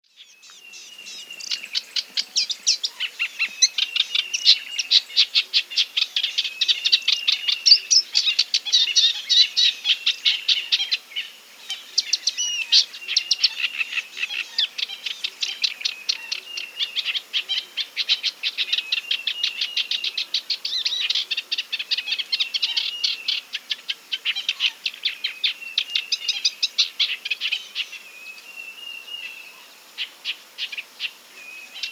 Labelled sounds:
African Reed Warbler (Acrocephalus baeticatus)
- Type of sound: song
- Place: Bushwillow Estate, Vaalkop Dam Nature Reserve, near Beestekraal, North West, South Africa
- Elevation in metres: 1000
- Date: 2015-12-27 07:00
- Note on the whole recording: Singing continuously from within an area of Typha bulrushes at the settling ponds near Magalies Water